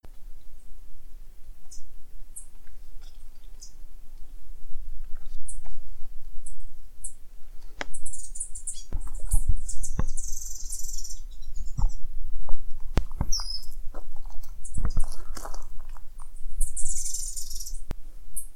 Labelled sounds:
Hooded Tanager (Nemosia pileata)
- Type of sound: song
- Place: Santa Rita do Novo Destino, Goiás, Chácara Jayrson, Brazil
- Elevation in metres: 500
- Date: 2021-01-07 7:22